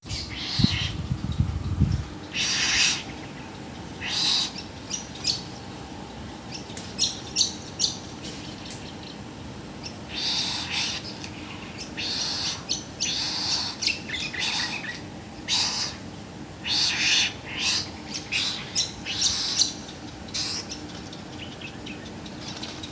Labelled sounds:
Great Bowerbird (Chlamydera nuchalis)
- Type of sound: song
- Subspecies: nuchalis
- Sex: male
- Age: adult
- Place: Charles Darwin University, Darwin Municipality, Northern Territory, Australia
- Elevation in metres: 10
- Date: 2021-06-03 09:28
- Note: song given by male bird perched immediately above bower, about 1.5 m above ground